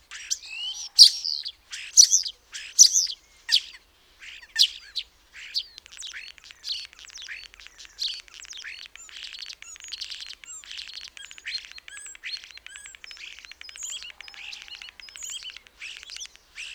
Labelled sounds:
Common Starling (Sturnus vulgaris)
- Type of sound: song